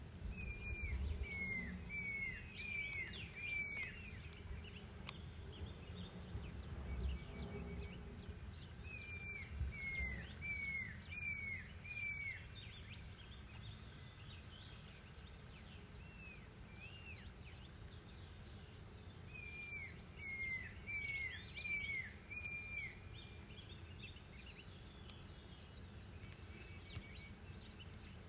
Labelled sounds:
Chinese Babax (Pterorhinus lanceolatus)
- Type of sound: song
- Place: Tongzhou Town, Pingtang County, Qiannan Buyei and Miao Autonomous Prefecture, Guizhou, China
- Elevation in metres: 1100
- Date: 2022-03-18 8:43